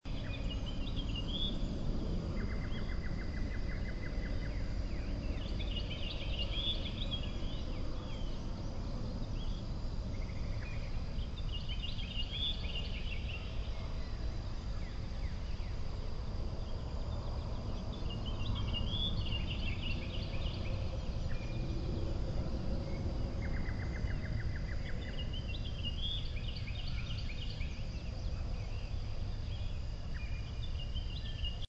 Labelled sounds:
House Finch (Haemorhous mexicanus)
- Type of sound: song
- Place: Baker County, Georgia, United States
- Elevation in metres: 50
- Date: 2017-06-09 07:30